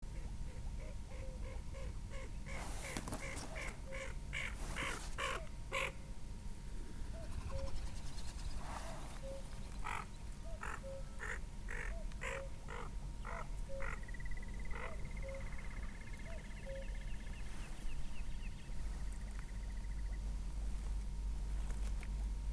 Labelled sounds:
Tufted Duck (Aythya fuligula)
- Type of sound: flight call
- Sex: female
- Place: Purovsky District, Yamalo-Nenets Autonomous Okrug, Russian Federation
- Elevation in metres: 110
- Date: 2018-06-09 22:00